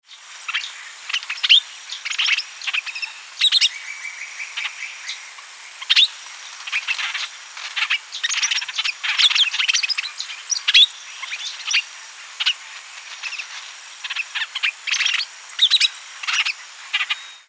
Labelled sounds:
Brown-and-yellow Marshbird (Pseudoleistes virescens)
- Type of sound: call, flight call
- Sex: female, male
- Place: Estancia S. Juan Poriahu, Corrientes -27.42, -57.11, Argentina
- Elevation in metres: 70
- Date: 1999-03-25 07:30
- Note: Calls of a group of marshbirds in the quite dry marshes